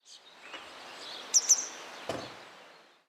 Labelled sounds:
Grey Wagtail (Motacilla cinerea)
- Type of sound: flight call
- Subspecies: patriciae
- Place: Povoação, São Miguel, Açores, Portugal
- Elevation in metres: 200
- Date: 2015-07-02 07:30